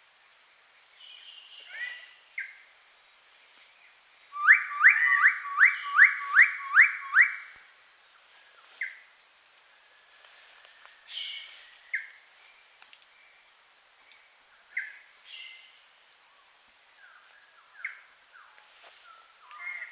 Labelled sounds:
Raggiana Bird-of-paradise (Paradisaea raggiana)
- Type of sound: call